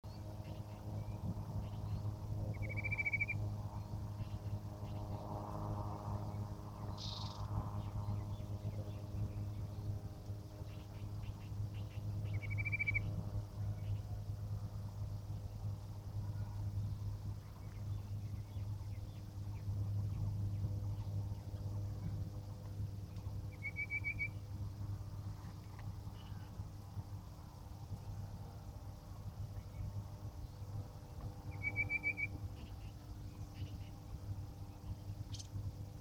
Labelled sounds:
Black-chinned Babbler (Cyanoderma pyrrhops)
- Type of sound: song
- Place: Shanti Stupa, Pokhara, Nepal
- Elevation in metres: 1200
- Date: 2017-04-10 07:28